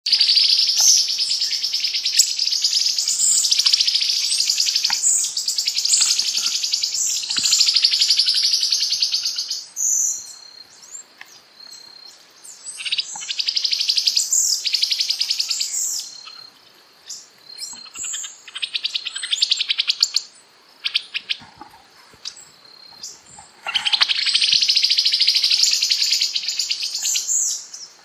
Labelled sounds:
Olive-green Tanager (Orthogonys chloricterus)
- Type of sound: song
- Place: Trilha dos Tucanos, Tapirai, São Paulo, Brazil
- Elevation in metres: 750
- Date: 2018-09-09 9:42